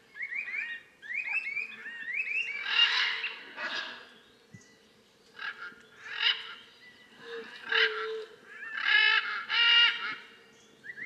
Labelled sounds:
Military Macaw (Ara militaris)
- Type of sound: call